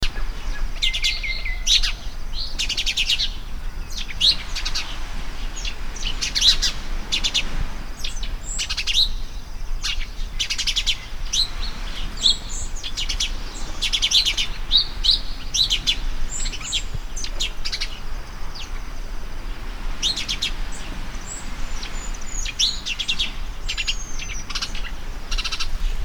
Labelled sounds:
House Sparrow (Passer domesticus)
- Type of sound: call
- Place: Ampasindava, Madagascar
- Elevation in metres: 10
- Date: 2021-03-03 07:10